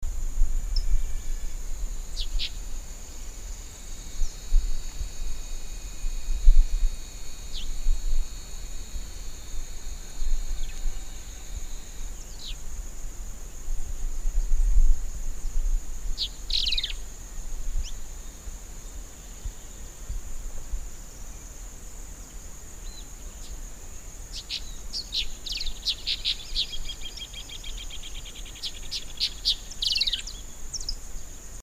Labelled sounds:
Brown-chested Martin (Progne tapera)
- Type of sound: call, song
- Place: Brazil Centro, Angelina, Santa Catarina, Brazil
- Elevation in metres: 430
- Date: 2010-01-31 10:00